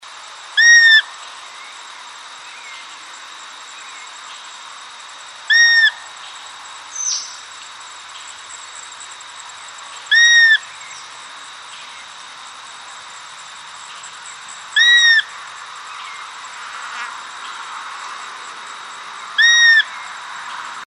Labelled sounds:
Swainson's Flycatcher (Myiarchus swainsoni)
- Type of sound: call
- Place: 10km east of São João dos Patos, MA, Brazil
- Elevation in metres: 400
- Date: 2006-01-11 17:30